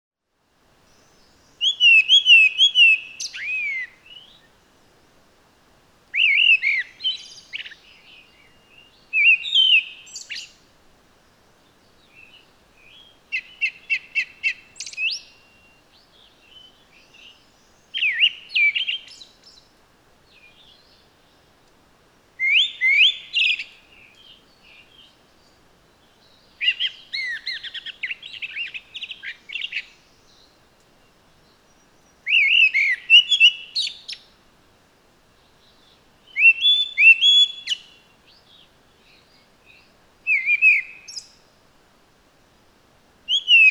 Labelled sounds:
Grey-winged Blackbird (Turdus boulboul)
- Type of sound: song
- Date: 2019-07-06 6:02